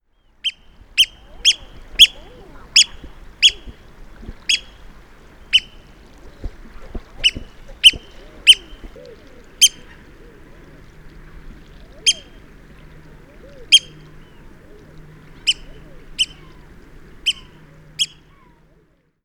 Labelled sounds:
Eurasian Oystercatcher (Haematopus ostralegus)
- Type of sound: flight call, song
- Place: Eidsbotn, Levanger, Nord-Trøndelag, Norway
- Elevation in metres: 0
- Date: 2015-05-19 07:30